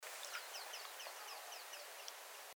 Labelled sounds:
Abyssinian White-eye (Zosterops abyssinicus)
- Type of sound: flight call
- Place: Aseer Province, Saudi Arabia
- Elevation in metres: 2200
- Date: 2014-01-24 12:30
- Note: Pair flying off